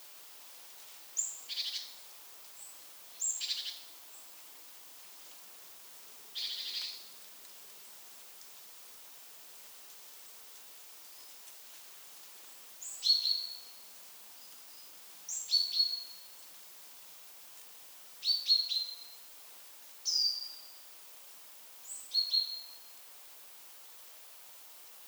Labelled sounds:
Great Tit (Parus major)